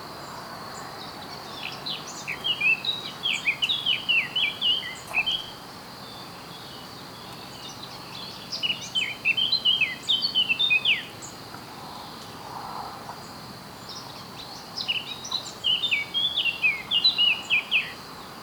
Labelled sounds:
Eurasian Blackcap (Sylvia atricapilla)
- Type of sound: song